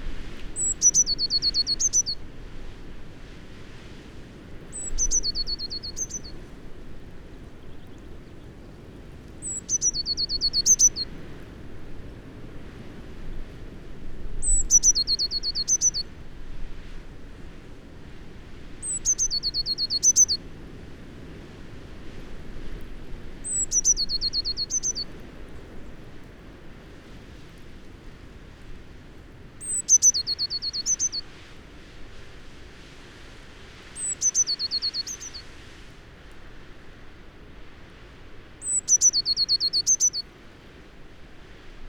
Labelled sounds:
Eurasian Blue Tit (Cyanistes caeruleus)
- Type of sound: call